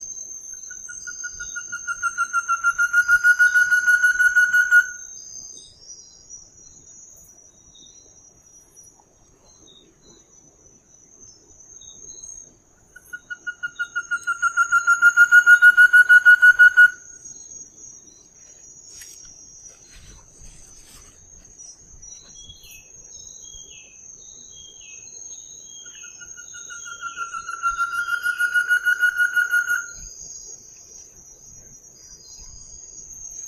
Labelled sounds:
Black-headed Antthrush (Formicarius nigricapillus)
- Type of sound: song
- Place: Anton Valley, Antón, Cocle, Panama
- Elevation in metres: 650
- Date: 2008-09-05 17:00
- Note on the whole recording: Bird calling naturally. Seen briefly. Recording made with Olympus LS-10 and edited (noise removal; normalized) with Audacity 2.0.3